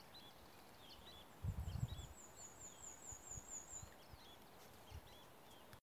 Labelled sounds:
Brown-capped Whitestart (Myioborus brunniceps)
- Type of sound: song
- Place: Estación Astrofísica de Bosque Alegre, Córdoba, Argentina
- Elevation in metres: 1200
- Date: 2016-12-13 13:30
- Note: This bird sang from within the pine-dominated forest around the observatory. Este pájaro cantó desde dentro del bosque dominado por pinos alrededor del observatorio